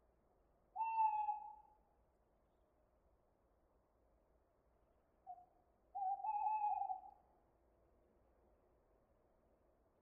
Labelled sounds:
Tawny Owl (Strix aluco)
- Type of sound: song